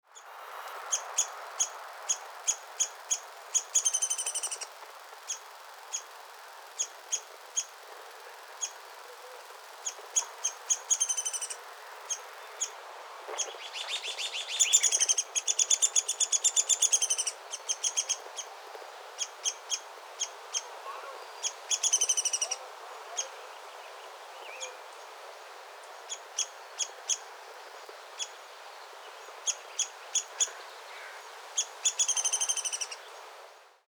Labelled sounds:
Downy Woodpecker (Dryobates pubescens)
- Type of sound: begging call, call
- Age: juvenile
- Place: Saanichton, British Columbia, Canada
- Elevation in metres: 60
- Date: 2019-05-28 10:30
- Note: Calling from nest hole